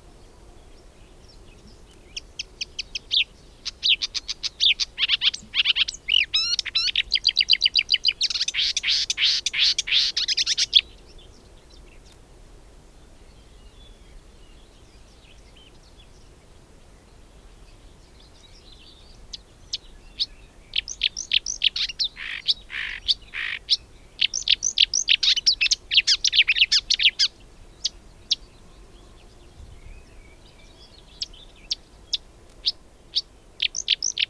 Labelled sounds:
Marsh Warbler (Acrocephalus palustris)
- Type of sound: song